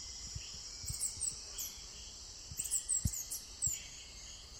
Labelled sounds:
Pale-tailed Barbthroat (Threnetes leucurus)
- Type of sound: song
- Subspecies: cervinicauda
- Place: Sani lodge, Napo, Ecuador
- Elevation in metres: 200
- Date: 2006-11-28 8:00